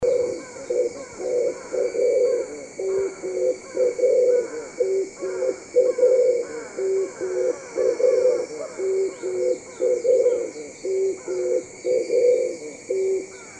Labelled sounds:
Oriental Turtle Dove (Streptopelia orientalis)
- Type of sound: song
- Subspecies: stimpsoni
- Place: Kinsakubaru, Amami-Oshima, Kagoshima Prefecture, Japan
- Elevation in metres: 320
- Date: 2003-07-19 07:10
- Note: Heavily sound edited for cicada bg noise. Originally misidentified as Japanese Wood Pigeon. Thanks expressed to Li-Kai Yen for finding this